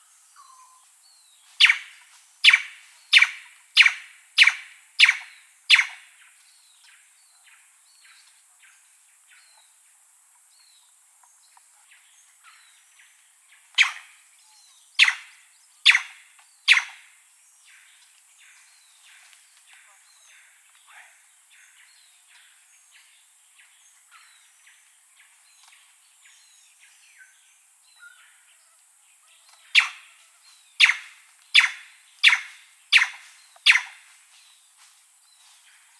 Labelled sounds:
Crested Coua (Coua cristata)
- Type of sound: call
- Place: Belon'i Tsiribihina, Toliara, Madagascar
- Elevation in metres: 20
- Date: 2015-11-16 12:00